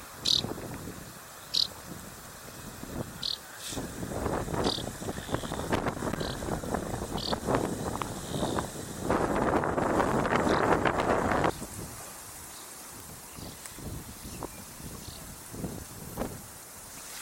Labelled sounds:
Common House Martin (Delichon urbicum)
- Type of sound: flight call
- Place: Quinta da Rocha, Portimão, Faro, Portugal
- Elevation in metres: 10
- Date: 2022-08-29 11:24